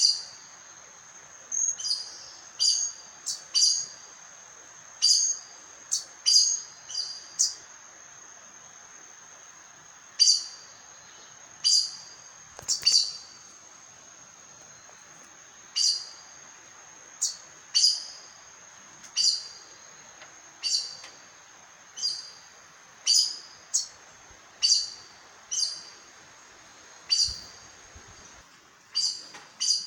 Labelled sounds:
Collared Aracari (Pteroglossus torquatus)
- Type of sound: song